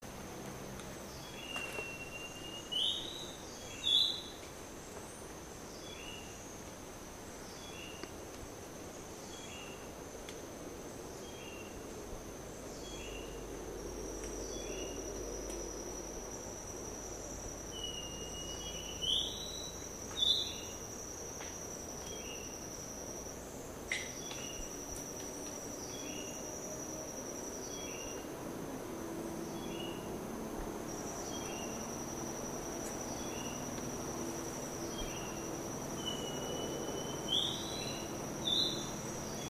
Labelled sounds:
Northern Schiffornis (Schiffornis veraepacis)
- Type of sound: song
- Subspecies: rosenbergi
- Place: Reserva Natural río Ñambí, Vereda el Barro, Altaquer, Barbacoas, Nariño., Colombia
- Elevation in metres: 1400
- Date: 2016-08-12 09:00